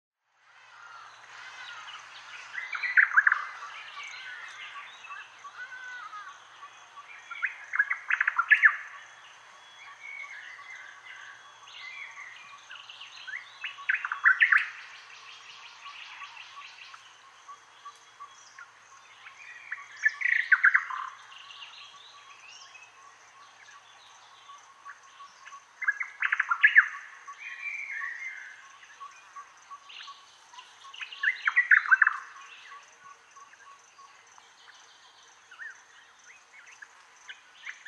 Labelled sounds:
Eastern Nicator (Nicator gularis)
- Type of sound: song
- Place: St Lucia area, Kwazulu-Natal, South Africa
- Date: 2014-11-01 16:00